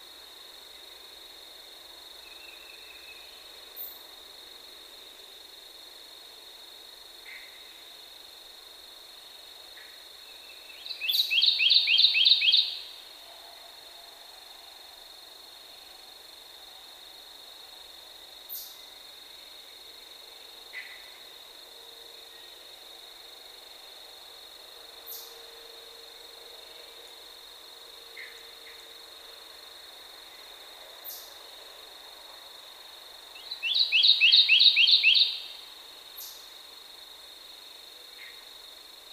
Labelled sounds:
Kentucky Warbler (Geothlypis formosa)
- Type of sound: song